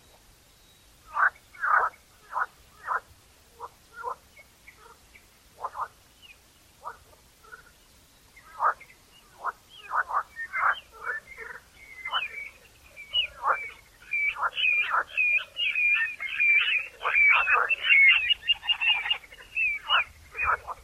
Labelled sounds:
Little Ringed Plover (Charadrius dubius)